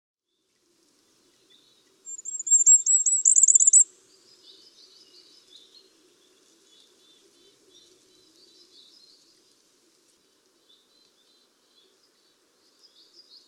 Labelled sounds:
Common Firecrest (Regulus ignicapilla)
- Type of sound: song
- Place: Le Dévoluy, Hautes-Alpes, Provence-Alpes-Côte d'Azur, France
- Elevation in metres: 1000
- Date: 2011-05-17